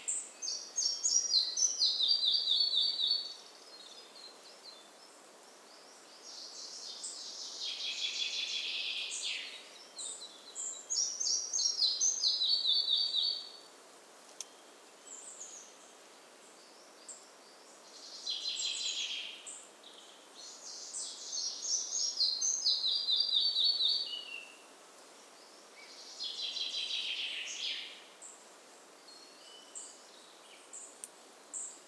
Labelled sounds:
Red-breasted Flycatcher (Ficedula parva)
- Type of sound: song